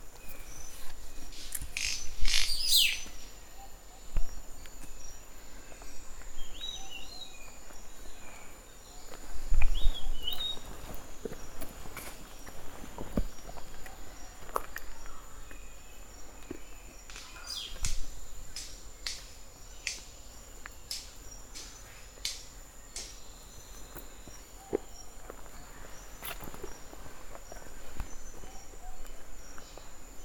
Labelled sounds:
Orange-collared Manakin (Manacus aurantiacus)
- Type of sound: masl approx song
- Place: Bosque del Rio Tigre Lodge, Osa Peninsula, Costa Rica
- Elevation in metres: 80
- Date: 2020-03-06 08:00